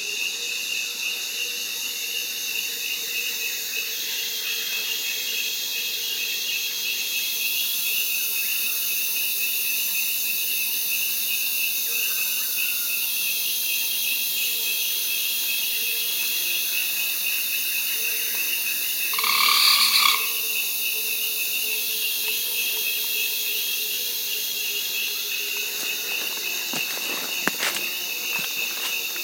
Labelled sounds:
Rufous-sided Broadbill (Smithornis rufolateralis)
- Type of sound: display